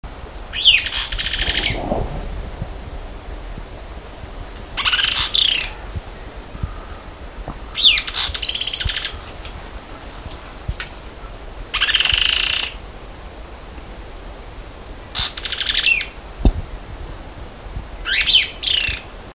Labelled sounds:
Rufous-crowned Elaenia (Elaenia ruficeps)
- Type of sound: call
- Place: Tafelberg, Suriname
- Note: short phrases consisting of two or three calls repeated in apparently random order